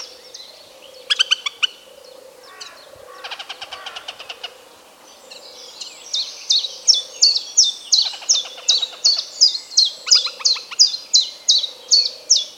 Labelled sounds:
Hen Harrier (Circus cyaneus)
- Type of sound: alarm call